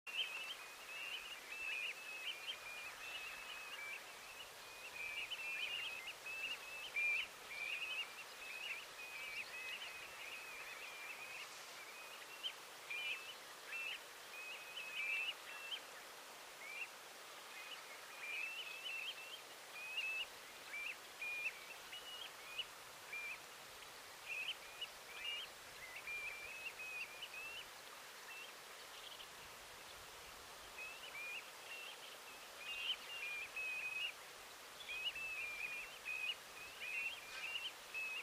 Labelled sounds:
Common Ringed Plover (Charadrius hiaticula)
- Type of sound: call, flight call, song
- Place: brazo del este, sevilla, andalucía, Spain
- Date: 2015-11-02